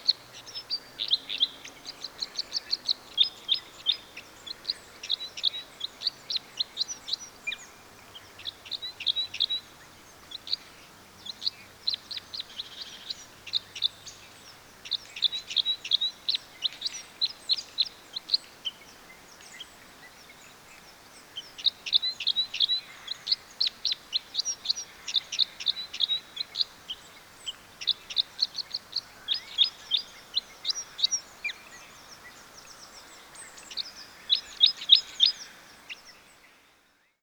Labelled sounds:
Red Crossbill (Loxia curvirostra)
- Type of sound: song